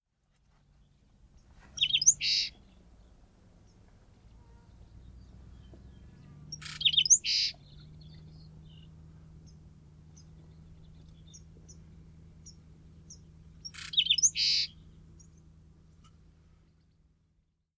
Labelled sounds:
Black-throated Sparrow (Amphispiza bilineata)
- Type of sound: song
- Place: Stateline Rd. east of Portal, San Simon Valley, Cochise County, Arizona, United States
- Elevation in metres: 1300
- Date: 2018-05-05 07:00
- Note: Desert scrub